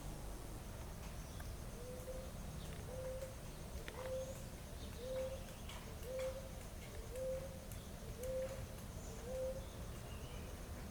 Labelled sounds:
Ruddy Ground Dove (Columbina talpacoti)
- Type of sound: song
- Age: adult
- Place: Porto Franco, Maranhão Ecopousada Brasil, Brazil
- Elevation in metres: 280
- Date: 2022-12-05 5:53
- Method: in the hand